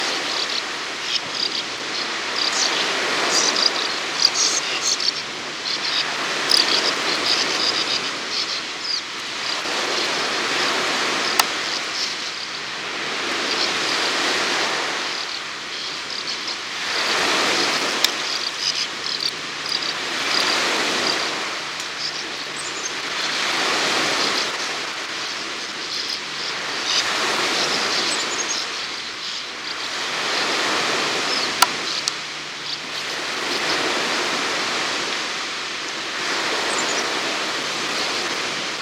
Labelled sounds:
Sand Martin (Riparia riparia)
- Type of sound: call, song, hatchling or nestling
- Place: Westchester Township (near Porter), Porter County, Indiana, United States
- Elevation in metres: 180
- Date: 2022-06-26 16:02